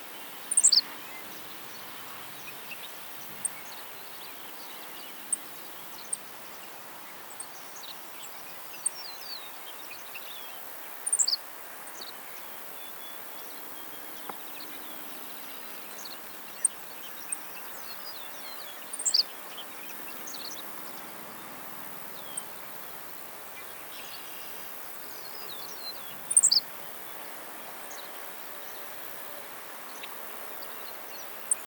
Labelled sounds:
Henslow's Sparrow (Centronyx henslowii)